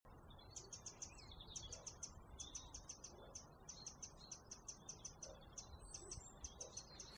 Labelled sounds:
Eurasian Wren (Troglodytes troglodytes)
- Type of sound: call
- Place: Margem do Rio Minho, Vila Nova de Cerveira, Viana do Castelo, Portugal
- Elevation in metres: 0
- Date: 2019-02-02 11:59